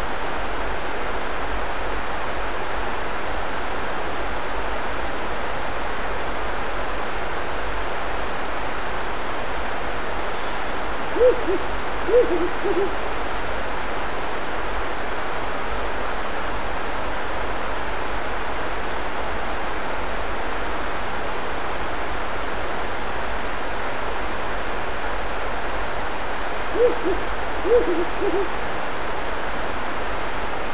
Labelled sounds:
African Wood Owl (Strix woodfordii)
- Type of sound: call